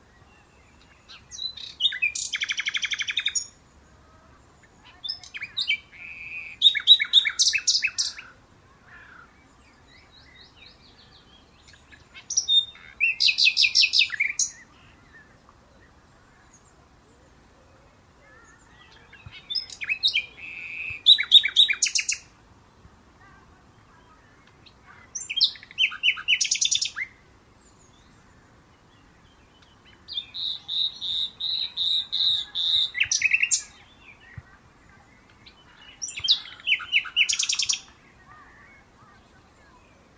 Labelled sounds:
Common Nightingale (Luscinia megarhynchos)
- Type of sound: song